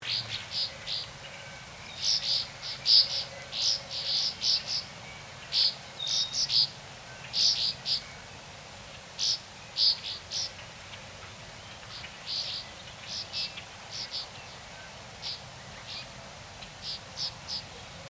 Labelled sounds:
Northern Rough-winged Swallow (Stelgidopteryx serripennis)
- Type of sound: call
- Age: adult
- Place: Hidden Beaches, Blythe, Riverside County, California, United States
- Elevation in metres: 80
- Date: 2020-03-22 09:00
- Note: About 25m away on shore of Colorado River